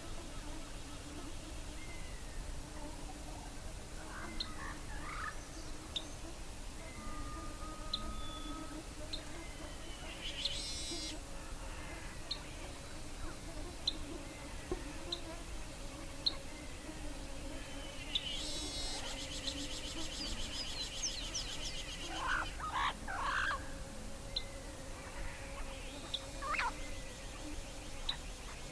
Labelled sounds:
Rufous-collared Sparrow (Zonotrichia capensis)
- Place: PNN Chiribiquete, sararamano, Colombia
- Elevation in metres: 350
- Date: 2000-01-04